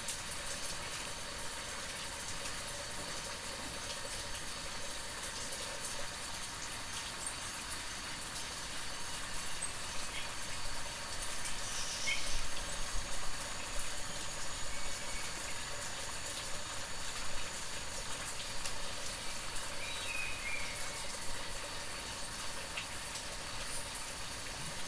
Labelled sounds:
Visayan Rhabdornis (Rhabdornis rabori)
- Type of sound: masl approx call